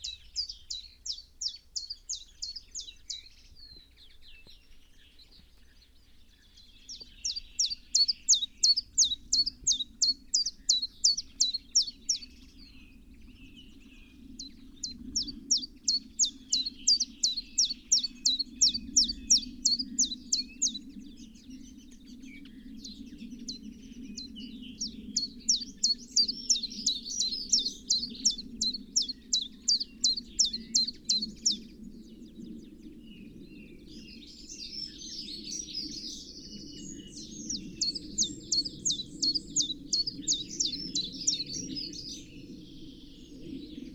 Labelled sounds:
Common Chiffchaff (Phylloscopus collybita)
- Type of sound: song